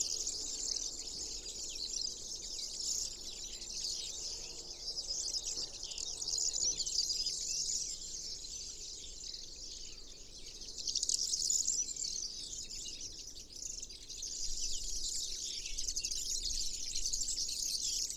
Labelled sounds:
Corn Bunting (Emberiza calandra)